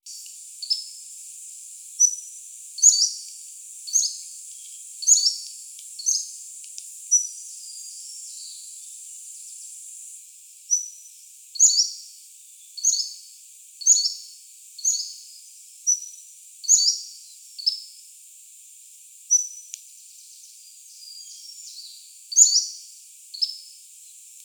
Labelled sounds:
Pacific-slope Flycatcher (Empidonax difficilis)
- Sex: male
- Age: adult
- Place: Dora Ridge Road, Dora, Coos County, Oregon, United States
- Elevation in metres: 190
- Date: 2021-05-30 10:32
- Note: Recorded with Sansung S20 using RecForge II app. Edited with Raven Lite Software